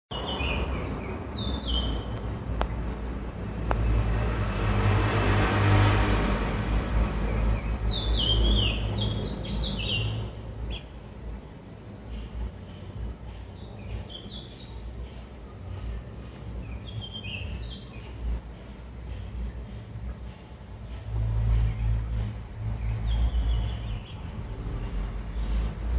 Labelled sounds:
House Finch (Haemorhous mexicanus)
- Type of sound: subsong
- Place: Base Glorieta de Ribiera (near Ciudad de México), Ciudad de México, Mexico
- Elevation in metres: 2200
- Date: 2020-05-08 18:00